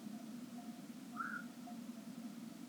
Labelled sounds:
Black-crowned Night Heron (Nycticorax nycticorax)
- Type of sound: nocturnal flight call
- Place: Finca Suertetierra, Spain
- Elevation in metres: 110
- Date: 2020-03-27 03:30
- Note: NocMig session - thought of Black-crowned Night-Heron but